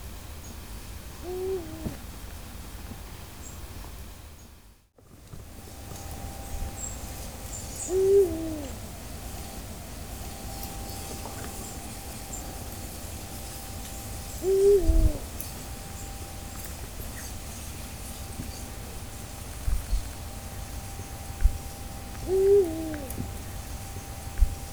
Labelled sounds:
Eurasian Eagle-Owl (Bubo bubo)
- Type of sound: song